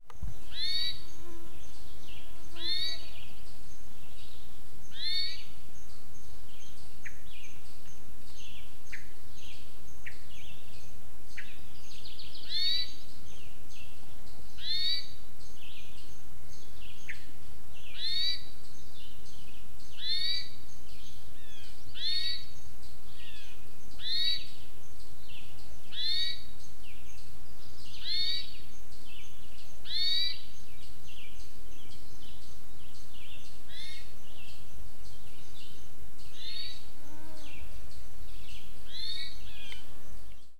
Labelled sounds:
Hermit Thrush (Catharus guttatus)
- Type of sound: call
- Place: New Harmony Marsh, Rts 303-304, Canada
- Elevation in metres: 60
- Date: 2020-06-27 05:56